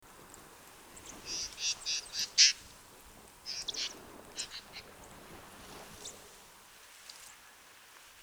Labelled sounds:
Moorland Chat (Pinarochroa sordida)
- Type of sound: call
- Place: Dinsho wetlands, Ethiopia
- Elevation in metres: 3000
- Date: 2014-12-31 16:45
- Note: natural vocalization; calls from a pair of birds aggressively interacting as they moving through low bushes in brushy grassland